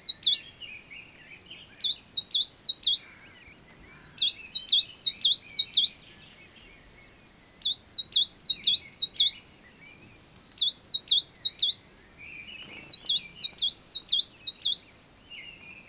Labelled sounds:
Coal Tit (Periparus ater)
- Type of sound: song